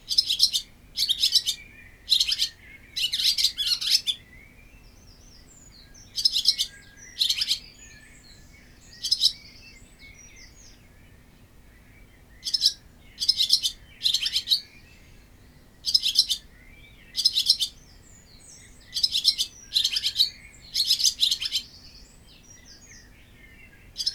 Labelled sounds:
Barn Swallow (Hirundo rustica)
- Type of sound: song